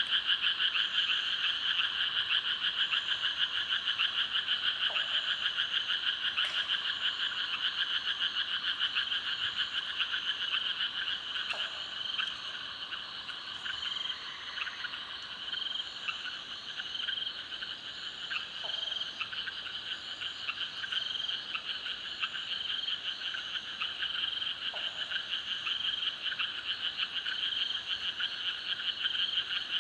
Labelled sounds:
Broad-palmed Frog (Litoria latopalmata)
- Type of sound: advertisement call